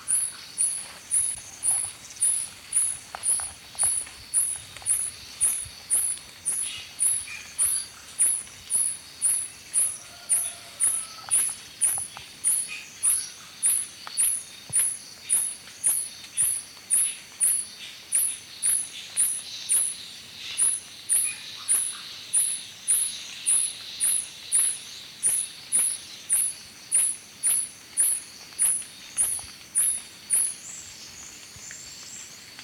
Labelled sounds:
Blue-chinned Sapphire (Chlorestes notata)
- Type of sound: song